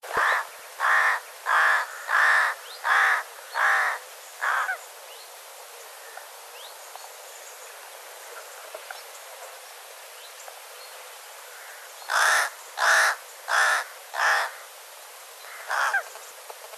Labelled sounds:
Rook (Corvus frugilegus)
- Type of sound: call
- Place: Pembrokeshire Coast National Park (near Saint David's), Pembrokeshire, Wales, United Kingdom
- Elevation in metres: 40
- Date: 2014-08-31 09:00